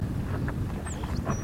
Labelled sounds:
Godlewski's Bunting (Emberiza godlewskii)
- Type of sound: call, nocturnal flight call
- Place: Bayandalai, Ömnögovi, Mongolia
- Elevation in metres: 2100
- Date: 2017-05-22 09:00